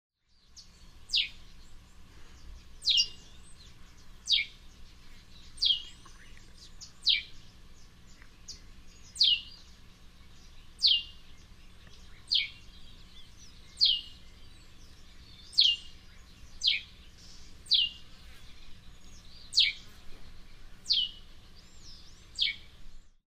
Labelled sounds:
Northern Grey-headed Sparrow (Passer griseus)
- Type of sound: song
- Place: Mole National Park, Ghana
- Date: 2022-03-19 07:00